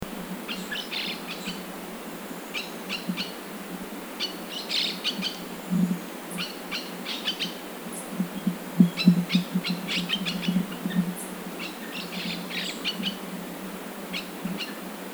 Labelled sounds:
Pileated Parrot (Pionopsitta pileata)
- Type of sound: flight call
- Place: Sítio da Mara, São Paulo, Brazil
- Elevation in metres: 850
- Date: 2012-07-19 08:00